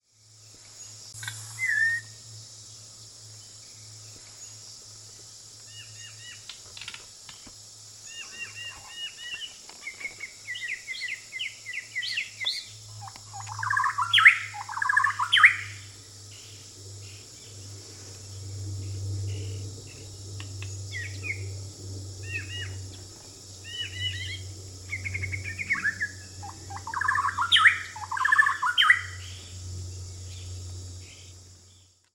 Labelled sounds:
White-crowned Shama (Copsychus stricklandii)
- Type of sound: song
- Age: adult
- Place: Mt. Trusmadi Forest Reserve, Malaysia
- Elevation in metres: 1300
- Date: 2022-09-02 11:00